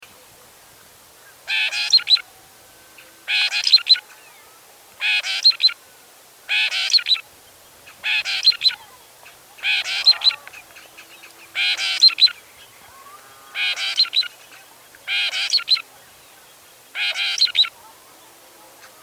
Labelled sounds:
Somali Fiscal (Lanius somalicus)
- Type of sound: song
- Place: Mega-Soda area, Oromia, Ethiopia
- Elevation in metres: 1500
- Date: 2015-12-21